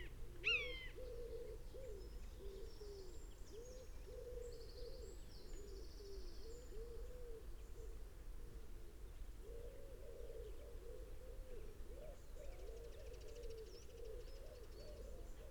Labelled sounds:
Common Buzzard (Buteo buteo)